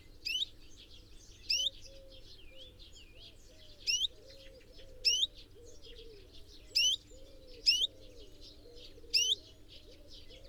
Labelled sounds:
Common Chiffchaff (Phylloscopus collybita)
- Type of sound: call